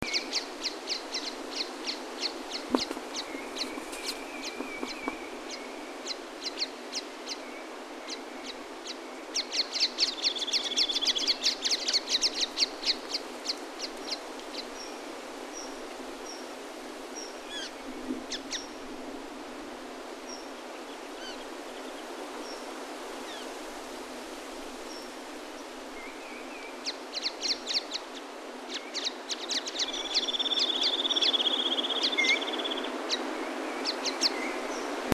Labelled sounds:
Yellow-plumed Honeyeater (Ptilotula ornata)
- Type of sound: call
- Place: Dryandra Woodland, WA, Australia
- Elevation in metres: 350
- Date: 2009-10-21